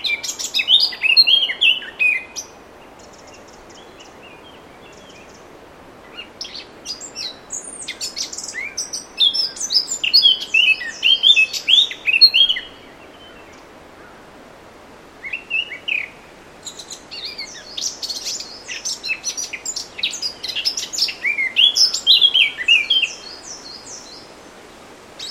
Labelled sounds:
Eurasian Blackcap (Sylvia atricapilla)
- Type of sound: song